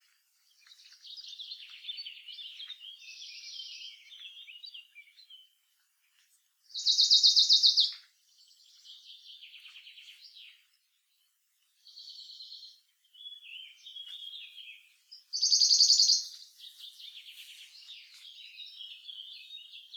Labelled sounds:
Western Bonelli's Warbler (Phylloscopus bonelli)
- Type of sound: song
- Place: Thoiry, Ain, Rhône-Alpes, France
- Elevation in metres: 1200
- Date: 2015-05-31 10:30
- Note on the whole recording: There were 3-4 Western Bonelli's Warblers singing closely. Each used a different pitch and speed. This one's song was the highest and the slowest of the lot